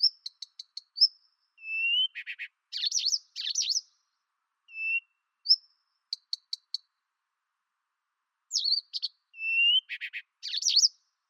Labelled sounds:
Blyth's Reed Warbler (Acrocephalus dumetorum)
- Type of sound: song